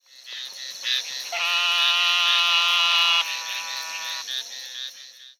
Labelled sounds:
Sheep Frog (Hypopachus variolosus)
- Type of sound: advertisement call
- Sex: male
- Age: adult
- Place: Xmejía, Hopelchén Municipality, Campeche, Mexico
- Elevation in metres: 130
- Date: 2017-06-27 21:58